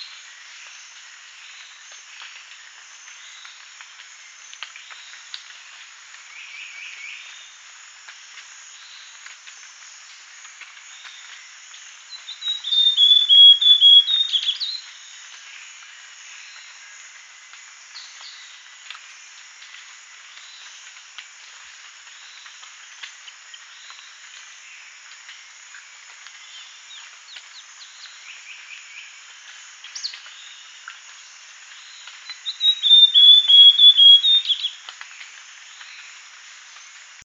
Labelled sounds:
Amazonian Grosbeak (Cyanoloxia rothschildii)
- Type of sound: song